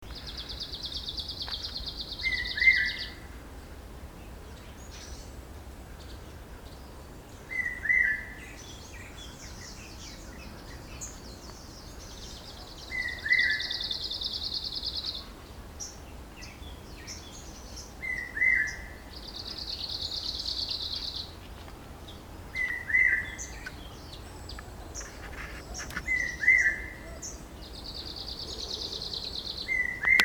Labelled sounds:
Arctic Warbler (Phylloscopus borealis)
- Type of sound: song
- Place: Nanchang. Southern end of Qianhu, China
- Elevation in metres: 40
- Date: 2015-05-09 13:00
- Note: Bird seen singing